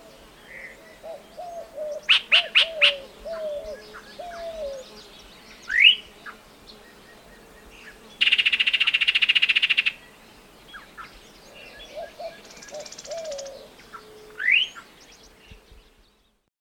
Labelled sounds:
Yellow-breasted Chat (Icteria virens)
- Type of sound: song